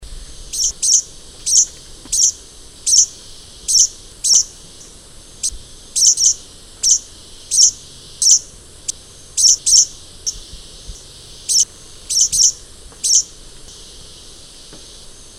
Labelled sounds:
Long-billed Hermit (Phaethornis longirostris)
- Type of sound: song
- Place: La Selva Biological Station, Sarapiqui, Heredia, Costa Rica
- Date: 2010-06-19 9:02